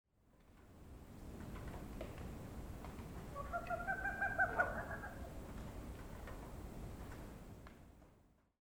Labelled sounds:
Common Cuckoo (Cuculus canorus)
- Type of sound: call
- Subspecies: canorus
- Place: Tianlin Community, Shanghai, China
- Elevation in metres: 10
- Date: 2022-05-29 02:56